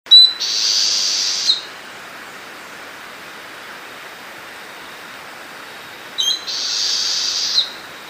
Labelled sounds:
Ochre-rumped Antbird (Drymophila ochropyga)
- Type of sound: song
- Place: Vila residencial usina GPS Copel, Antonina, Paraná, Brazil
- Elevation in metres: 130
- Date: 2017-11-08 10:03